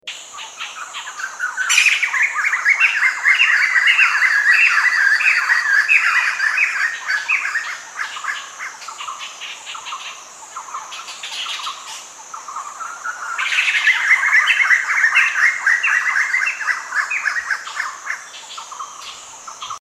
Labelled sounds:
Black-hooded Laughingthrush (Garrulax milleti)
- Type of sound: call
- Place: Ta Nung Valley, Da Lat, Vietnam
- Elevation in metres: 1200
- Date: 2010-03-11